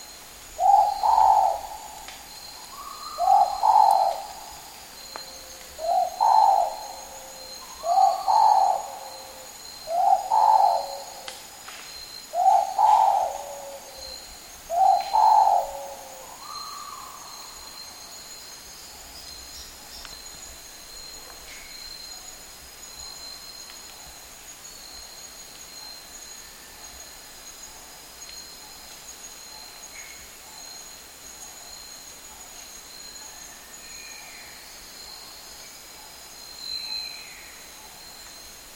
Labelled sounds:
Ochre-bellied Boobook (Ninox ochracea)
- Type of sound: song